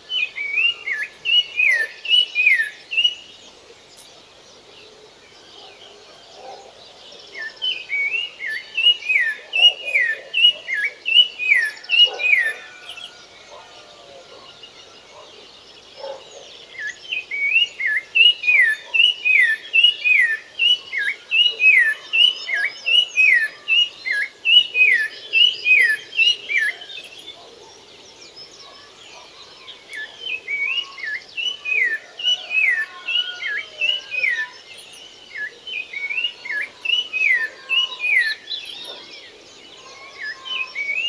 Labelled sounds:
Rufous-bellied Thrush (Turdus rufiventris)
- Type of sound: song